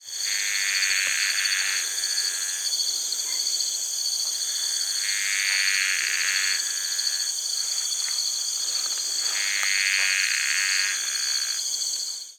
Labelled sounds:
Dainty Green Tree Frog (Ranoidea gracilenta)
- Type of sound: advertisement call
- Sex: male
- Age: adult
- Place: Julatten, Mareeba Shire, Queensland, Australia
- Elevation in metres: 400
- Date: 2014-12-29 22:00